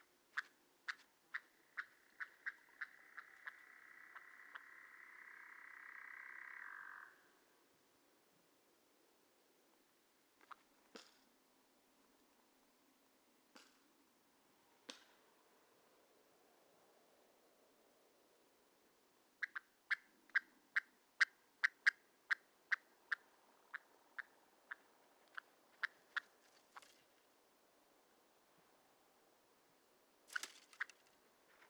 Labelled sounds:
European Nightjar (Caprimulgus europaeus)